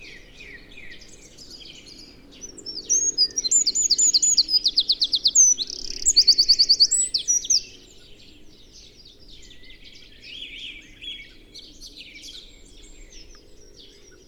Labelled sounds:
Eurasian Wren (Troglodytes troglodytes)
- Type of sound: song
- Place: Ryedale District (near Helperthorpe), North Yorkshire, England, United Kingdom
- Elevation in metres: 80
- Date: 2014-04-20 05:29